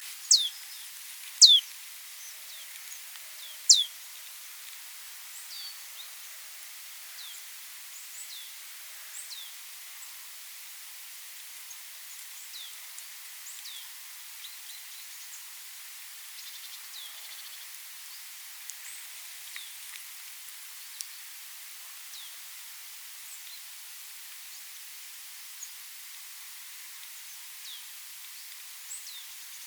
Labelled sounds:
Marsh Tit (Poecile palustris)
- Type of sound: call
- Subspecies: palustris
- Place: Soltau-Fallingbostel (near Schneverdingen), Niedersachsen, Germany
- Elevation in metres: 90
- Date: 2017-07-21 06:00
- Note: typical calls of two birds